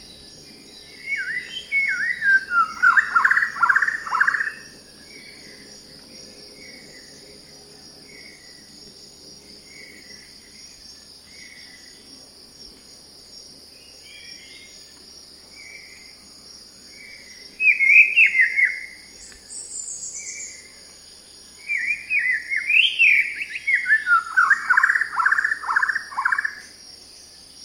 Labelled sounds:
White-crowned Shama (Copsychus stricklandii)
- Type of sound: call, song
- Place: Rainforest Discovery Center, Forest Trail, Sepilok, Sandakan, Sabah, Malaysia
- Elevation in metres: 20
- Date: 2015-01-10 09:30